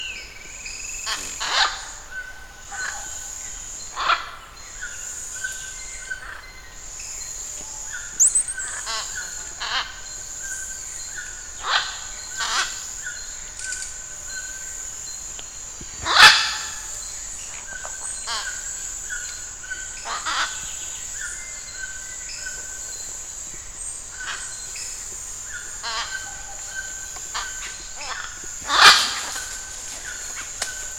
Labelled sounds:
Blue-and-yellow Macaw (Ara ararauna)
- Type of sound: call
- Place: Caño Colorado, Monagas, Venezuela
- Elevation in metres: 0
- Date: 1994-03-31
- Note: ID certainty 100%. (Archiv. tape 8 side B track 36 seq. A)